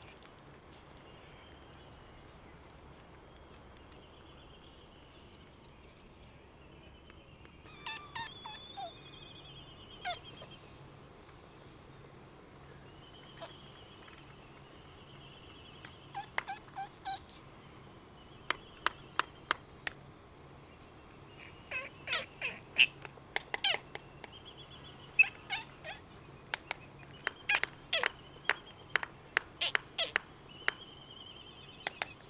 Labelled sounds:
Laysan Albatross (Phoebastria immutabilis)